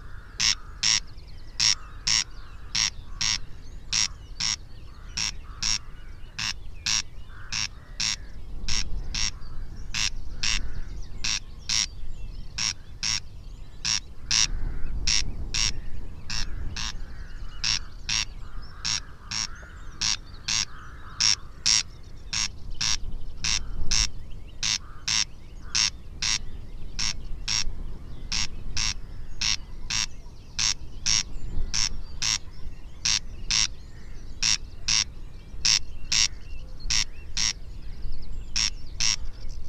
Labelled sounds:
Corn Crake (Crex crex)
- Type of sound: song